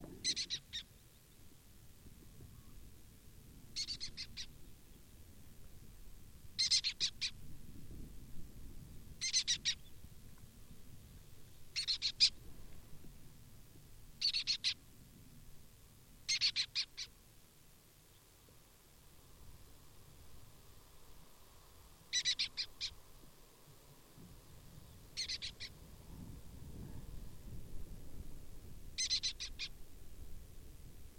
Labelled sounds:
Lesser Kestrel (Falco naumanni)
- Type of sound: flight call
- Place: Castro Verde, Castro Verde, Beja, Portugal
- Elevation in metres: 190
- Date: 2015-06-11 12:00
- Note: flight call of 7 ind